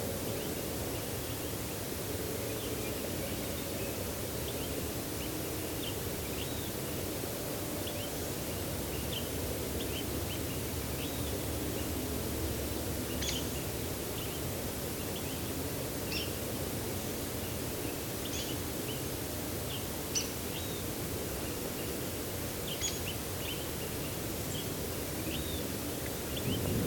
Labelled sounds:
Pine Flycatcher (Empidonax affinis)
- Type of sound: call
- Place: Milpa Alta (near Ciudad de México), Ciudad de México, Mexico
- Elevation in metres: 2800
- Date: 2021-11-14 09:00